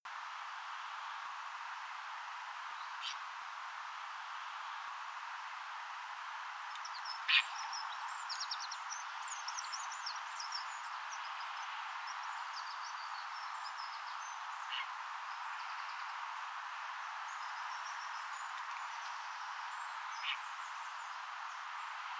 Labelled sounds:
Purple Heron (Ardea purpurea)
- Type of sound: flight call
- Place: Vijfhoek Diemen, Netherlands
- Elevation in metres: 0
- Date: 2021-08-10 06:15